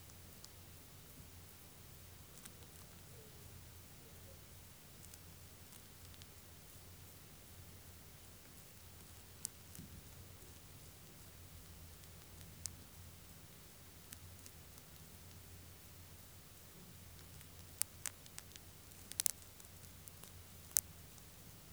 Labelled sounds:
Locusta migratoria